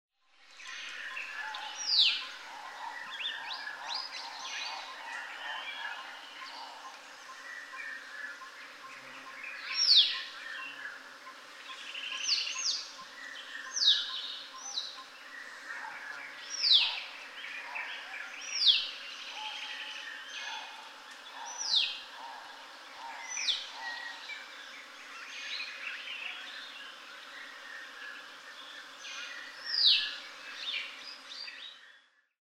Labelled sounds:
Purple-throated Cuckooshrike (Campephaga quiscalina)
- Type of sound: call
- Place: Kasanka National Park, Northern Province, Zambia
- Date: 2016-09-22 06:30